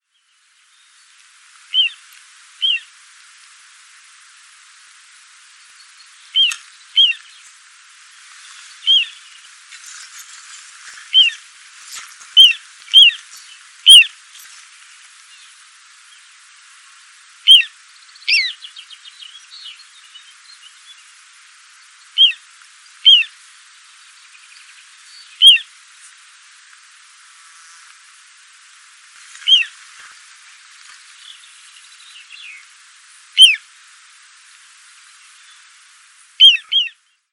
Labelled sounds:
Little Ringed Plover (Charadrius dubius)
- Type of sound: alarm call
- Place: Kiesgrube Tettnanger Wald Bodenseekreis FN, Baden-Württemberg, Germany
- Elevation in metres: 420
- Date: 2015-06-28 09:00